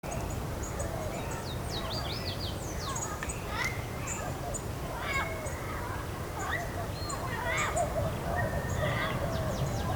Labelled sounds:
Mangrove Warbler (Setophaga petechia)
- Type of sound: song
- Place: Santa Rosa NP, Guanacaste, Costa Rica
- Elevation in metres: 130
- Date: 2017-01-22 06:30